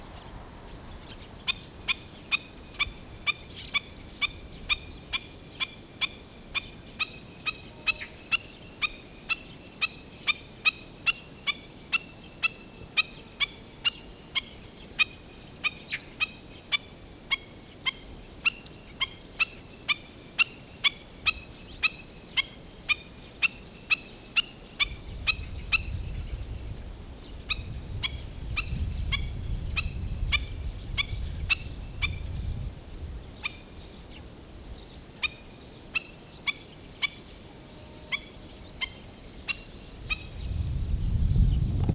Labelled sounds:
Black-winged Stilt (Himantopus himantopus)
- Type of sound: alarm call
- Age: adult
- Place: 大宁水库及其东部永定河废弃河道, Beijing, China
- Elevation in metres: 45
- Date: 2022-05-22 10:56